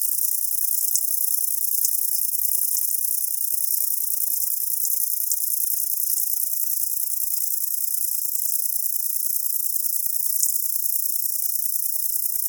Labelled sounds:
Long-winged Conehead (Conocephalus fuscus)
- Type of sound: calling song
- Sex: male
- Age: adult
- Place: Kilkis, Metallikon bei Kilkis, Greece
- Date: 1980-07-01 20:15
- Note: Filename: codi8016.wav; tape no.: U18/80r